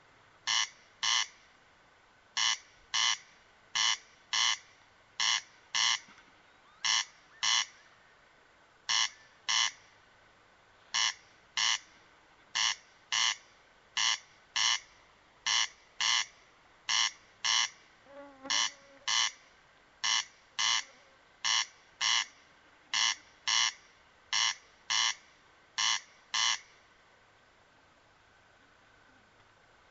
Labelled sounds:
Corn Crake (Crex crex)
- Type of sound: song